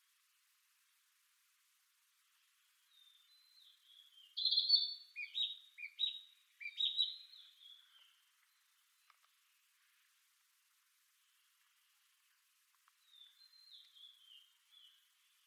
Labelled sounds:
Narcissus Flycatcher (Ficedula narcissina)
- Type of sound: song